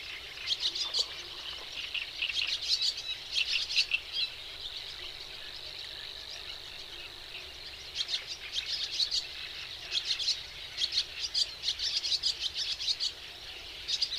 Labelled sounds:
Barn Swallow (Hirundo rustica)
- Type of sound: song